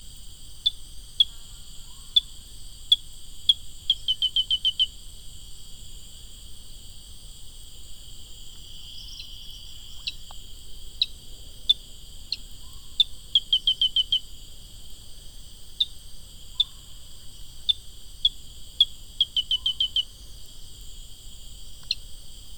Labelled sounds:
Grey-breasted Crake (Laterallus exilis)
- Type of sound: call
- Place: Cucuy road north of Sao Gabriel da Cachoeira, Amazonas, Brazil
- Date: 2006-07-20 17:30
- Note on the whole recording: ID certainty 100%. (Archiv. tape 392 side B track 34 seq. A)